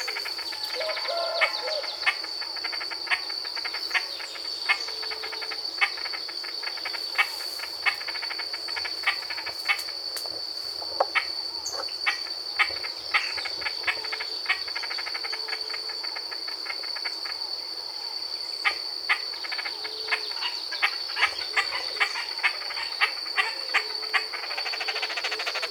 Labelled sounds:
Henna-capped Foliage-gleaner (Clibanornis rectirostris)